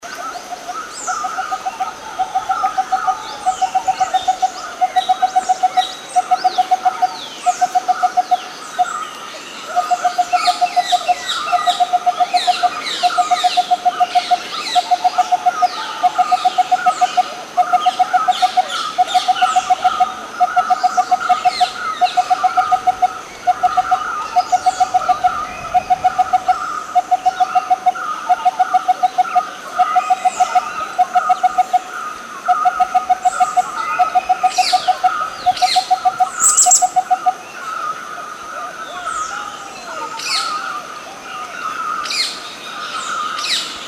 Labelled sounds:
Crimson-fronted Barbet (Psilopogon rubricapillus)
- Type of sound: song
- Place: Udawattakele, Kandy, Sri Lanka
- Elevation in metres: 600
- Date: 2007-03-16 08:30